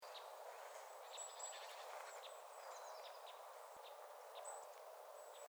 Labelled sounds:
Red Crossbill (Loxia curvirostra)
- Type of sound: flight call
- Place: Naturpark Stromberg-Heuchelberg, Baden-Württemberg, Germany
- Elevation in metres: 400
- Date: 2014-02-10 12:00
- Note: Type D flight calls